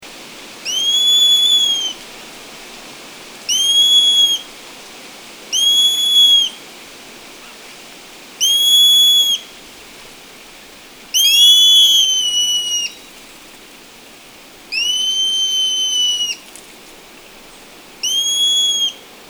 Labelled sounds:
Rusty-margined Flycatcher (Myiozetetes cayanensis)
- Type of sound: canto
- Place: Serra da Curiosidade, Carolina-MA, Maranhão, Brazil
- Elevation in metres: 330
- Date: 2016-04-16 11:35
- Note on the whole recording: habitat:Mata Úmida de Baixão; recorder:Sony PCM-M10; microphone:Sennheiser ME-066; volume setting:5.; weather:Ensolarado